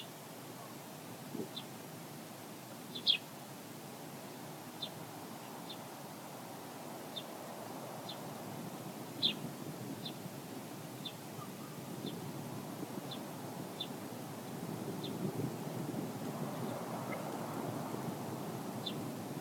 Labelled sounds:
Eurasian Tree Sparrow (Passer montanus)
- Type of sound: call